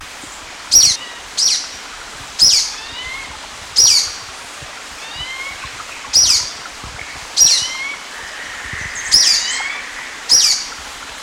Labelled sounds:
Golden-crowned Flycatcher (Myiodynastes chrysocephalus)
- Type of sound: call
- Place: Santa Marta Lorenzo road, Magdalena, Colombia
- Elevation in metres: 500
- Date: 1994-01-03 06:15
- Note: ID certainty 100%. (Archiv. tape 24 side B track 7 seq. A)